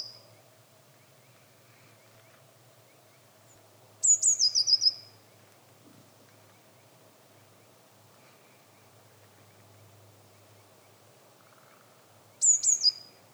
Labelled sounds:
Eurasian Blue Tit (Cyanistes caeruleus)
- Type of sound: song